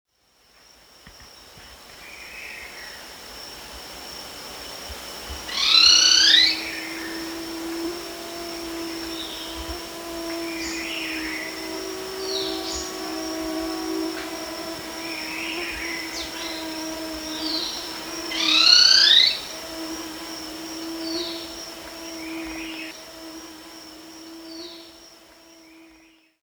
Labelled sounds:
Rufous-breasted Wren (Pheugopedius rutilus)
- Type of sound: call
- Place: Cerro Humo, Paria Peninsula, Sucre, Venezuela
- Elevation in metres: 1500